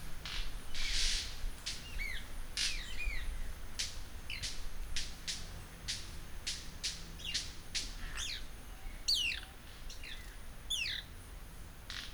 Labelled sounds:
Golden-collared Manakin (Manacus vitellinus)